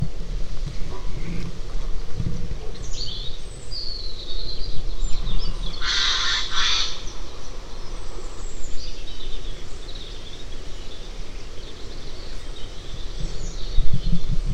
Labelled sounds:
Eurasian Jay (Garrulus glandarius)
- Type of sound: call
- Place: Carne, County Wexford, Ireland
- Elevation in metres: 0
- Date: 2022-10-02 17:00